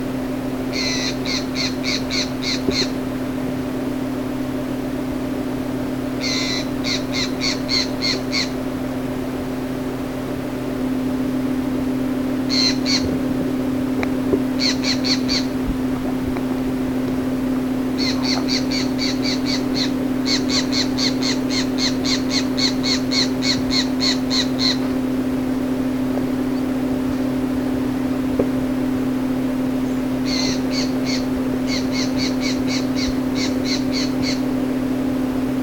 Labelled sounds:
Green Jay (Cyanocorax luxuosus)
- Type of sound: call
- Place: Quintana Roo, Coba Ruins, Mexico
- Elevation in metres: 20
- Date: 1989-02-21
- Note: Recorder noise in background